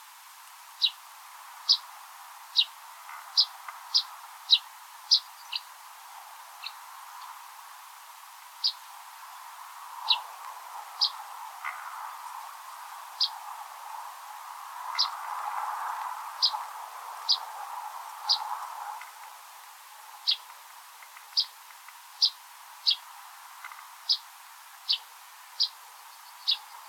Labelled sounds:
Eurasian Tree Sparrow (Passer montanus)